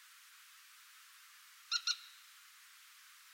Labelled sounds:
Common Moorhen (Gallinula chloropus)
- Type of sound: flight call, nocturnal flight call
- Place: Tombeek Kerkstraat (near Overijse), Vlaams-Brabant, Vlaanderen, Belgium
- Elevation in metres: 50
- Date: 2020-09-04 22:30